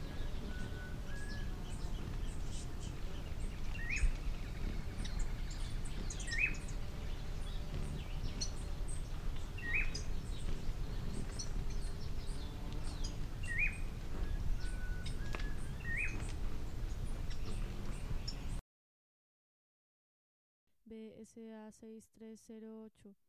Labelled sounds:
Common Bush Tanager (Chlorospingus flavopectus)